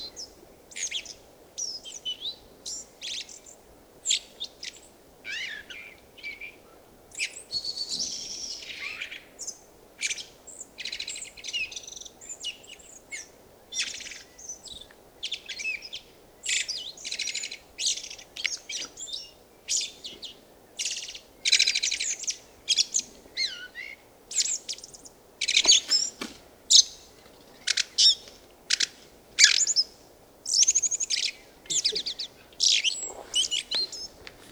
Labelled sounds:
Song Thrush (Turdus philomelos)
- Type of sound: song
- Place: Ikast, Ikast-Brande Municipality, Central Denmark Region, Denmark
- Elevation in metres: 80
- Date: 2024-03-02 18:00
- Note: SNR 48dB(ISO/ITU)